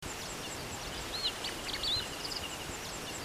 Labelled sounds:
Little Bee-eater (Merops pusillus)
- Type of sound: call
- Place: Kavirondo Escarpment, Kenya
- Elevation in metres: 1400
- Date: 2012-02-18 17:30
- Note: Bird calling/singing from sloping ground with scrub, burned grass and boulders. A nearby gully had some thicker vegetation. Id conf. by D. Moyer